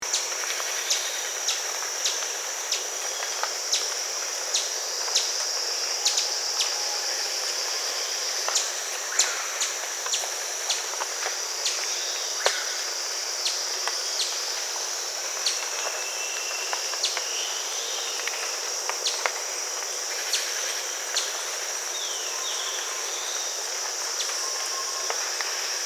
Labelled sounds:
Fiery Topaz (Topaza pyra)
- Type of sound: call
- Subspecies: amaruni
- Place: Yasuní Research Station, Parque Nacional Yasuní, Orellana, Ecuador
- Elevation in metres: 280
- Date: 2008-01-09 06:20
- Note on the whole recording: calls from a female foraging at flowers high in a tree